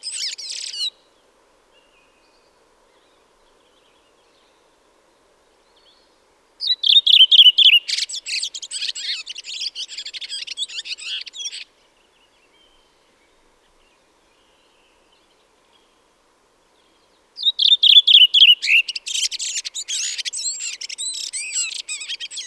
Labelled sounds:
Redwing (Turdus iliacus)